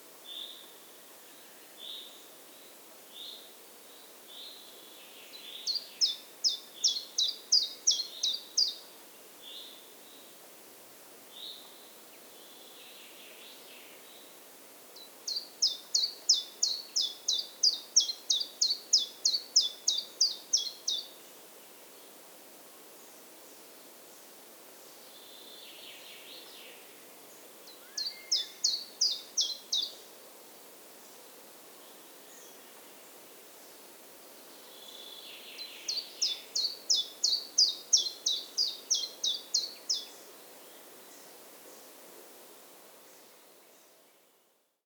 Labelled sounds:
Common Chiffchaff (Phylloscopus collybita)
- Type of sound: song